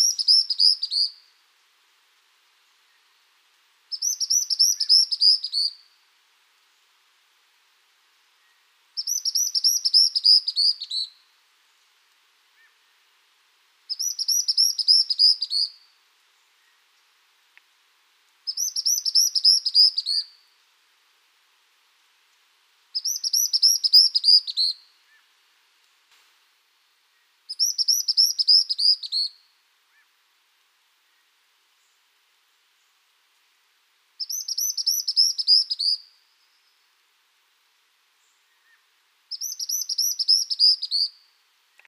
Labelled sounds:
Squamate Antbird (Myrmoderus squamosus)
- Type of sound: song